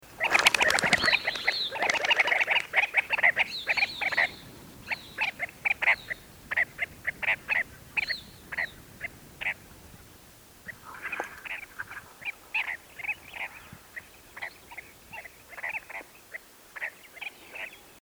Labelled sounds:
Chestnut-bellied Sandgrouse (Pterocles exustus)
- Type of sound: flight call
- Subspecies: ellioti
- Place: Aledeghi plains, Afar, Ethiopia
- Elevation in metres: 900
- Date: 2015-12-11